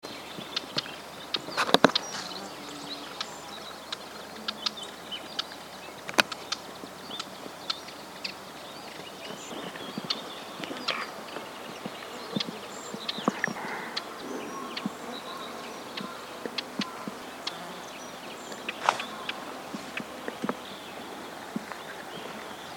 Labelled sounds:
Thick-billed Warbler (Arundinax aedon)
- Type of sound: call
- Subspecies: rufescens
- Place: Vaninskiy rayon, Khabarovsk Krai, Russian Federation
- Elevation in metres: 50
- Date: 2013-06-15 10:30